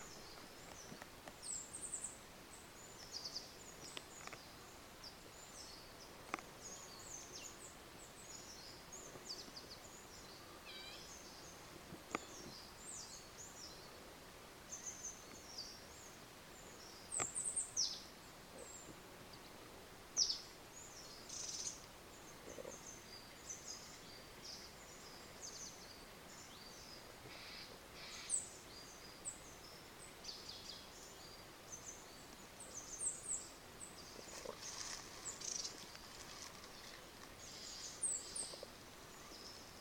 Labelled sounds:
Algerian Nuthatch (Sitta ledanti)
- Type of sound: call
- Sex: male
- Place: Bouafrane, Jijel Province, Algeria
- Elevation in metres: 950
- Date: 2018-08-22 09:00
- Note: Quite vocal and best located by the harsh scolding call, also sometimes gave a single "peet" tooting call of which i caught one sample here, it was seldom given